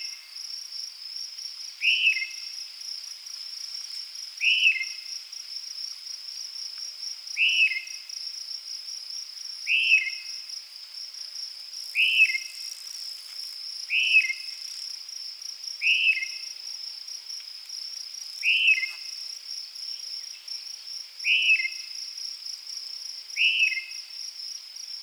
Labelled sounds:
Tufted Titmouse (Baeolophus bicolor)